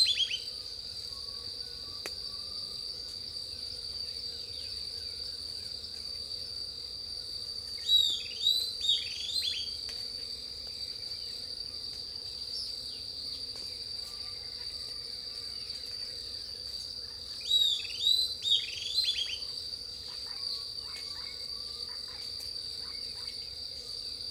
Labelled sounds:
Southern Antpipit (Corythopis delalandi)
- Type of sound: song